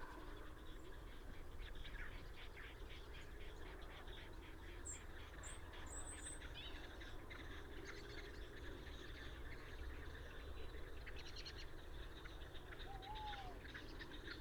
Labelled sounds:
Red-legged Partridge (Alectoris rufa)